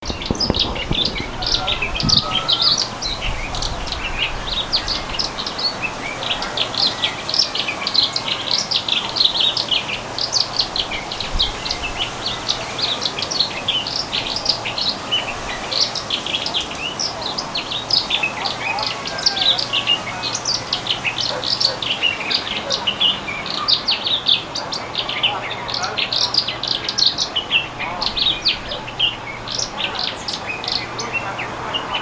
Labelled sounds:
Orange River White-eye (Zosterops pallidus)
- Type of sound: song
- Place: Fleurdal, Bloemfontein, Free State, South Africa
- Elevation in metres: 1400
- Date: 2020-09-13 15:30